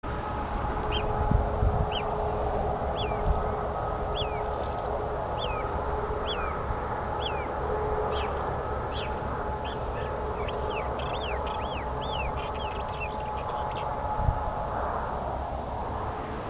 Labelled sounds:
Isabelline Wheatear (Oenanthe isabellina)
- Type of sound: song
- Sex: male
- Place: Svetloyarskiy rayon, Volgogradskaya oblast', Russian Federation
- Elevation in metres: 10
- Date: 2017-04-12 23:30